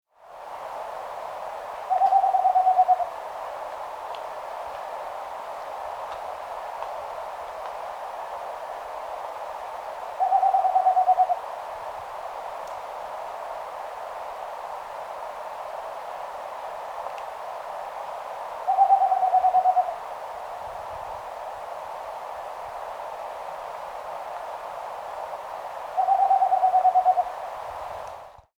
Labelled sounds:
White-throated Screech Owl (Megascops albogularis)
- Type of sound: song
- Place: R.N. Rio Blanco, Caldas, Colombia
- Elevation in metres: 2600
- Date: 2009-12-30 05:00